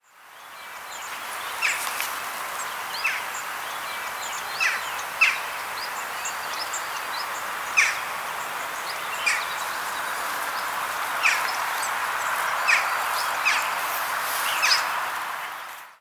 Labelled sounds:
Western Jackdaw (Coloeus monedula)
- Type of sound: flight call
- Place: Viale Colombo 135 I (near Verona), Provincia di Verona, Veneto, Italy
- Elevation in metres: 60
- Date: 2019-03-17 08:00